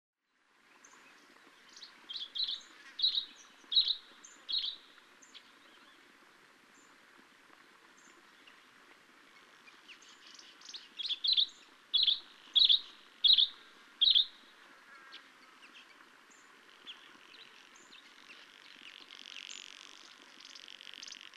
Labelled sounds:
Long-billed Crombec (Sylvietta rufescens)
- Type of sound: song
- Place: Skitteryskloof, Tangua, Western Cape, South Africa
- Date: 2017-09-18 12:00